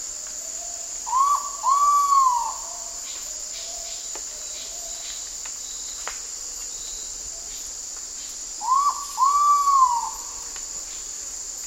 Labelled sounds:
Ivory-breasted Pitta (Pitta maxima)
- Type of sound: song